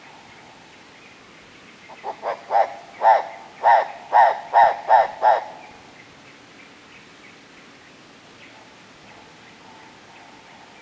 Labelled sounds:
Hartlaub's Turaco (Tauraco hartlaubi)
- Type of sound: song
- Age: adult
- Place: Highridge (near Nairobi), Westlands, Nairobi County, Kenya
- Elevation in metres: 1700
- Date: 2023-06-08 07:00